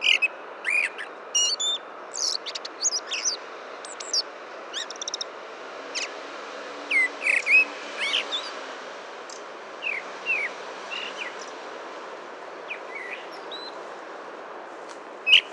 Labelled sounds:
Common Blackbird (Turdus merula)
- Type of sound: song